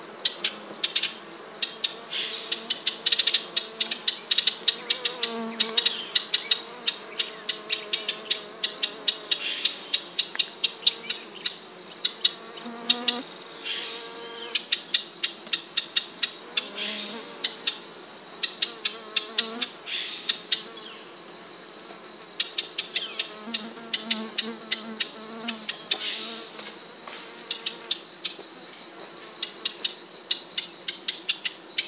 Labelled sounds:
House Wren (Troglodytes aedon)
- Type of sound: call
- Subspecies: parkmanii
- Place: Los Padres National Forest, Santa Barbara, California, United States
- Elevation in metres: 1700
- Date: 2017-09-11 10:30
- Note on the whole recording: Scold calls in response to pishing